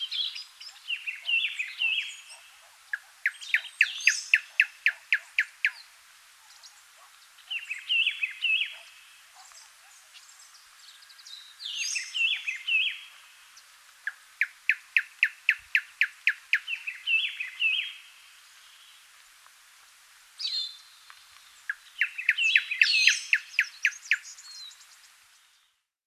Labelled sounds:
Elegant Crescentchest (Melanopareia elegans)